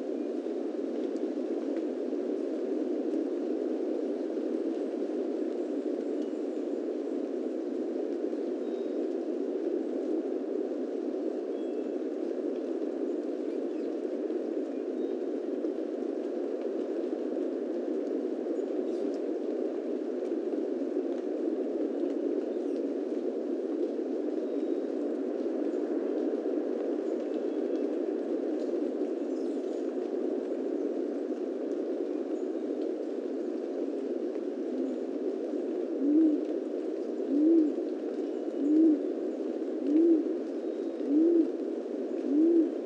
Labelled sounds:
Band-tailed Pigeon (Patagioenas fasciata)
- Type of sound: song